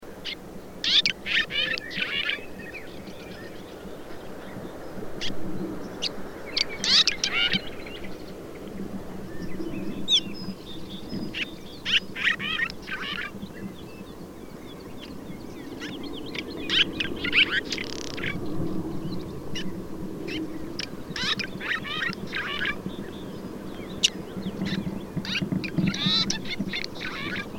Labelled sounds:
Red-rumped Swallow (Cecropis daurica)
- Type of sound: song in flight
- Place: La Socarrada, Bellaguarda, Catalunya, Spain
- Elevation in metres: 600
- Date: 2011-04-21 10:00